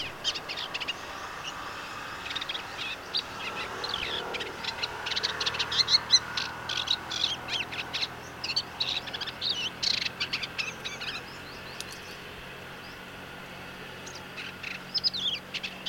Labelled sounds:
Sykes's Warbler (Iduna rama)
- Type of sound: song
- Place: Rann Riders, India
- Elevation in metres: 30
- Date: 2012-02-25 11:45